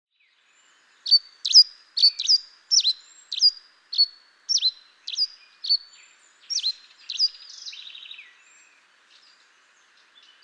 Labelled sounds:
Patagonian Sierra Finch (Phrygilus patagonicus)